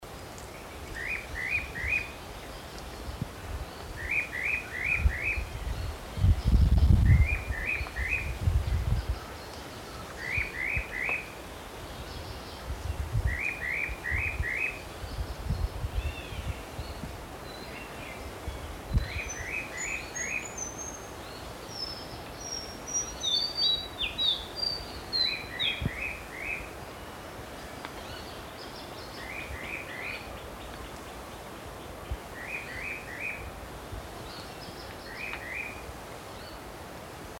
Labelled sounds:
White-winged Robin (Peneothello sigillata)
- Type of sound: song
- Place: 7 corners, near Tari Gap, Southern Highlands, Papua New Guinea
- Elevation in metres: 2680
- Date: 2006-12-25 06:35